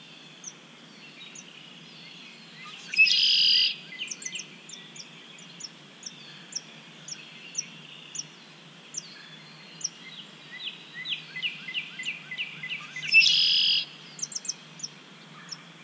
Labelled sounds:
Red-winged Blackbird (Agelaius phoeniceus)